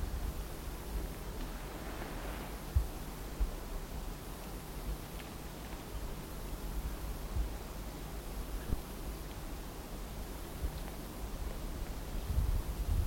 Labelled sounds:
Sichuan Jay (Perisoreus internigrans)
- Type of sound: call